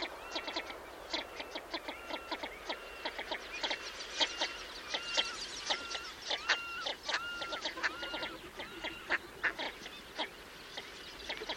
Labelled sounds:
Northern Shoveler (Spatula clypeata)
- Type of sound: song